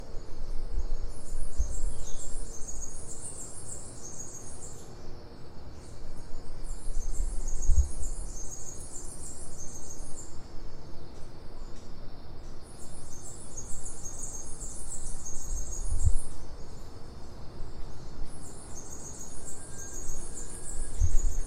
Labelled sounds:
Bananaquit (Coereba flaveola)
- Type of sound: song
- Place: Universidad del Quindío, Armenia, Quindio, Colombia
- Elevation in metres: 1500
- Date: 2012-07-27 09:30
- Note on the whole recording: Ref OHM101. Un individuo en al copa de guadual. Bosque premontano en regeneración